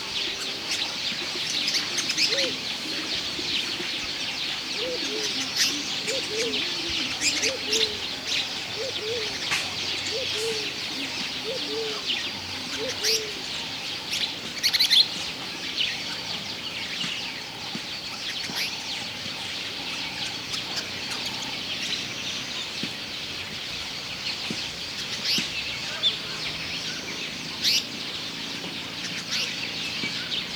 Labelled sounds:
African Paradise Flycatcher (Terpsiphone viridis)